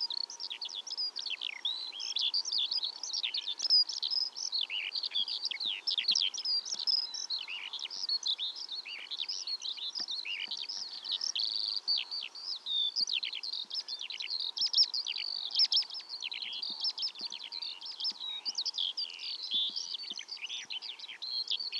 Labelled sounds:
Eurasian Skylark (Alauda arvensis)
- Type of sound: song